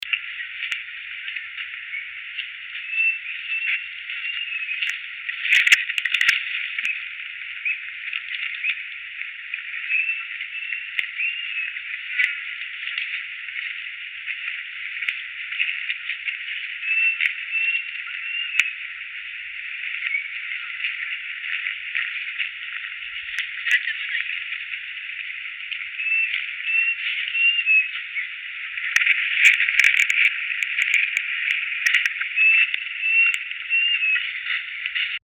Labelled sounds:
Striped Cuckoo (Tapera naevia)
- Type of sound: song
- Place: San Andrés, Ciudad Arce, La Libertad, El Salvador
- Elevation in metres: 550
- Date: 2017-05-14 10:00